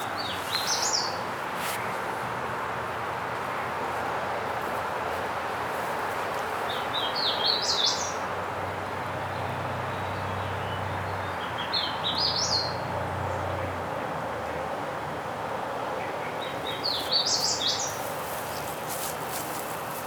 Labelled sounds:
Hooded Warbler (Setophaga citrina)
- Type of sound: song